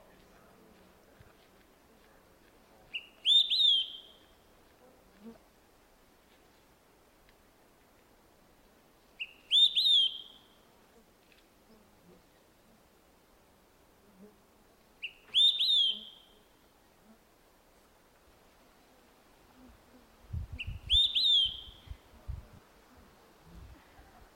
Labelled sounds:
Olive-sided Flycatcher (Contopus cooperi)
- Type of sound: song
- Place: Spring Pond Bog, Franklin County, New York, United States
- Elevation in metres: 480
- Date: 2014-05-31 14:30
- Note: Bird singing from top of dead tree approximately 30ft up in successional bog habitat at pond edge. Edited to reduce time between series